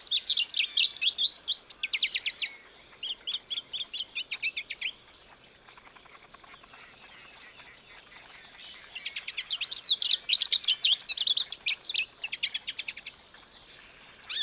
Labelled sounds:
American Goldfinch (Spinus tristis)
- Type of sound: song